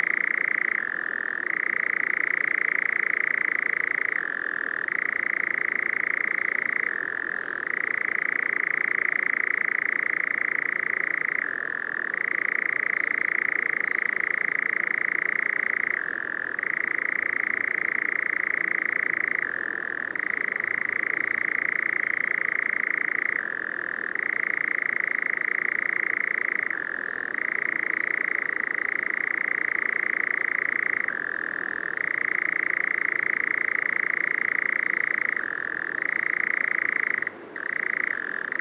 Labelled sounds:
European Nightjar (Caprimulgus europaeus)